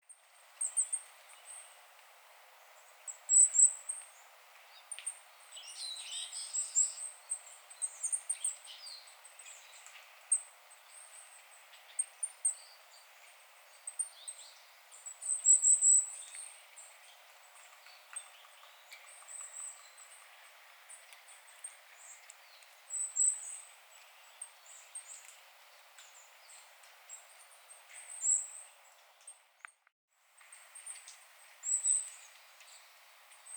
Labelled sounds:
Goldcrest (Regulus regulus)
- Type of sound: call
- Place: Gmina Iłowo-Osada (near Iłowo-Osada), Działdowo County, Warmian-Masurian Voivodeship, Poland
- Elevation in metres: 150
- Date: 2013-10-31 10:30
- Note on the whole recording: In old mixed forest